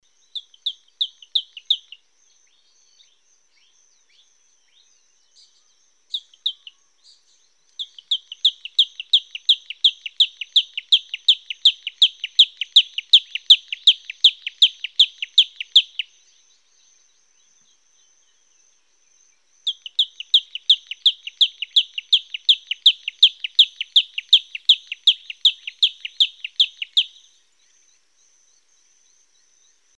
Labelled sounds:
Bamboo Warbler (Locustella alfredi)
- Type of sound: song
- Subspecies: kungwensis
- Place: Mutanda Falls, Northwestern Province, Zambia
- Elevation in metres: 1300
- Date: 2021-12-14